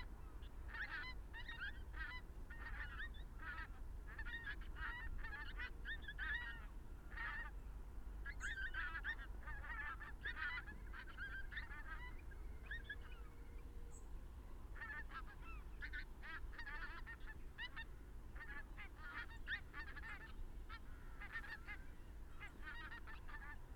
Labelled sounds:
Pink-footed Goose (Anser brachyrhynchus)